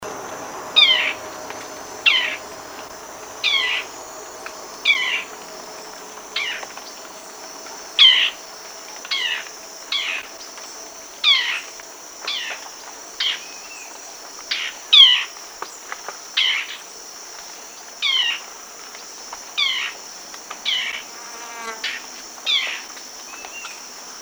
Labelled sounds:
Coraya Wren (Pheugopedius coraya)
- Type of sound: call, subsong
- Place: São Gabriel da Cachoeira, Amazonas, Brazil
- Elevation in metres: 70
- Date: 1998-12-18 07:05
- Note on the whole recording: left bank of rio Negro - swampy undergrowth beside main road through forest